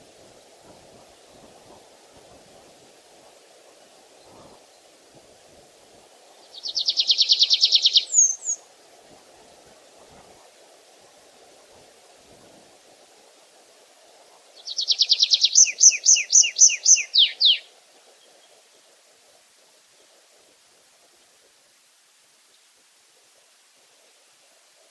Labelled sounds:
Tree Pipit (Anthus trivialis)
- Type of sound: song